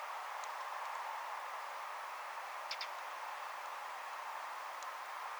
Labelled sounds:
Ring Ouzel (Turdus torquatus)
- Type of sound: nocturnal flight call, tok tok
- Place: Bremerhaven, Bremen, Germany
- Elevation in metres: 10
- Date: 2022-10-11 01:00